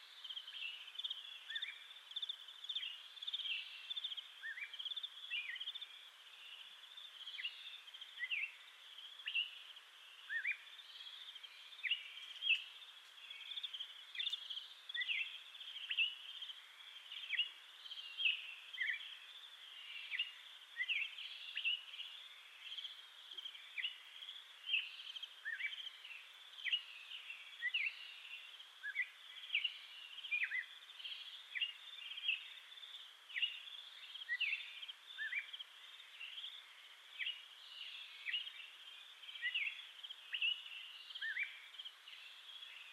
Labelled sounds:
Hepatic Tanager (Piranga hepatica)
- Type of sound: song